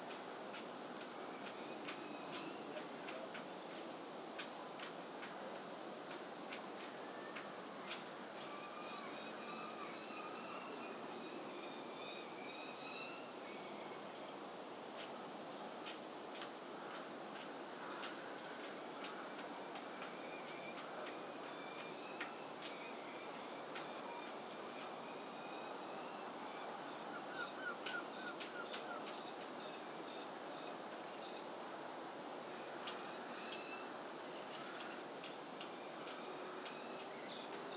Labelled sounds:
Peregrine Falcon (Falco peregrinus)
- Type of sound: call
- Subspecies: peregrinus
- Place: Knott End-on-Sea, Fylde, Lancashire, England, United Kingdom
- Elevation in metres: 0
- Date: 2018-11-18 08:43